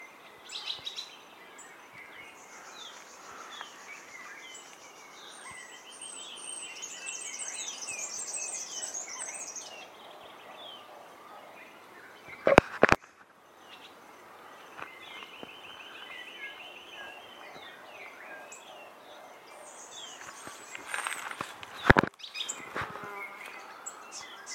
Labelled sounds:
Southern Double-collared Sunbird (Cinnyris chalybeus)
- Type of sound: song
- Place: Swartbos, Magoebaskloof Hotel, Limpopo, South Africa
- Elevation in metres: 1400
- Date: 2017-10-20 06:30